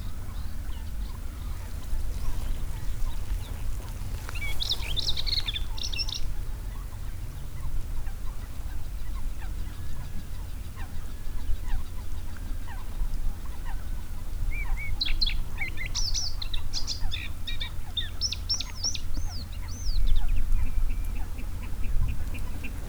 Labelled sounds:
Moustached Warbler (Acrocephalus melanopogon)
- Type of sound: song